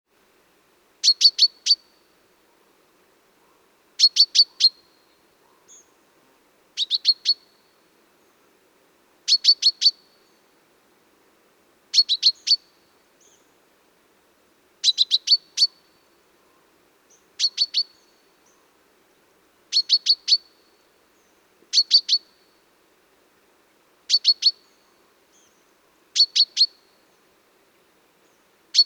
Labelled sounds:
Common Chaffinch (Fringilla coelebs)
- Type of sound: call
- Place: Tivedens National Park, Västergötland, Sweden
- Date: 2010-08-03